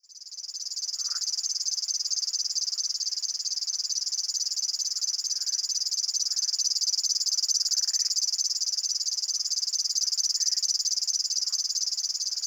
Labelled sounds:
River Warbler (Locustella fluviatilis)
- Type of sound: song
- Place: Järveküla, Viljandi Parish, Viljandi maakond, Estonia
- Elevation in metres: 50
- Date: 2021-06-19 23:30